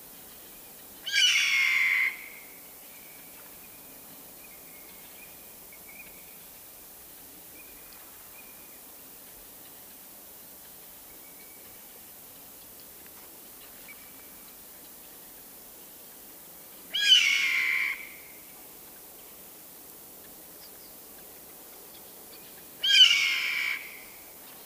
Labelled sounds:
Steller's Jay (Cyanocitta stelleri)
- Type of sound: call